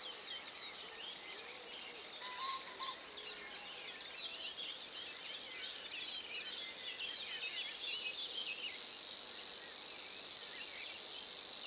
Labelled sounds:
Savi's Warbler (Locustella luscinioides)